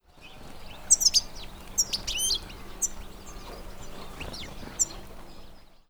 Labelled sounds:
European Goldfinch (Carduelis carduelis)
- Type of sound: call
- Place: Valencia de Don Juan (near Gusendos de los Oteros), León, Castilla y León, Spain
- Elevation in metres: 800
- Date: 2024-01-07 09:00
- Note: A mixed flock of Carduelis carduelis, Linaria cannabina and Passer domesticus perched in a tree in the middle of the village (sunbathing?!). Claims of one of the birds